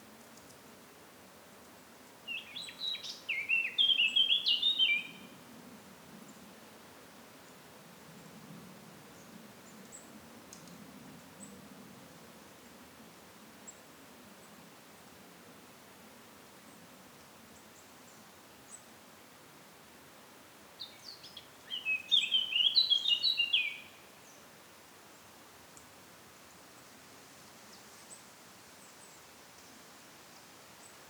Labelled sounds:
Eurasian Blackcap (Sylvia atricapilla)